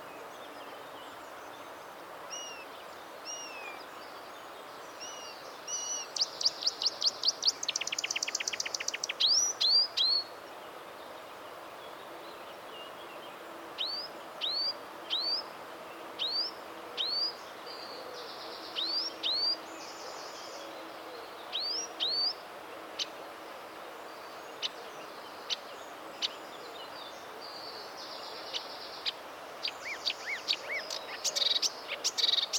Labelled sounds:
Marsh Warbler (Acrocephalus palustris)
- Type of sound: song